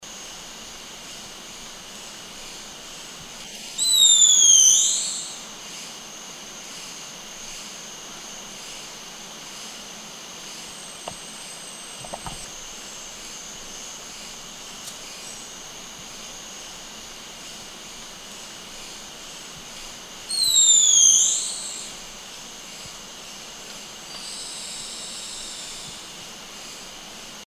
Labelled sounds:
Sharpbill (Oxyruncus cristatus)
- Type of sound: canto
- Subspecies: hypoglaucus
- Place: Aloj. ICMBio - Águas Claras, Parauapebas-PA, Pará, Brazil
- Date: 2017-04-06 15:00
- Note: habitat:Amazônia - Centro Xingu; recorder:Sony PCM-M10; microphone:Sennheiser ME-066; volume setting:6.; weather:Nublado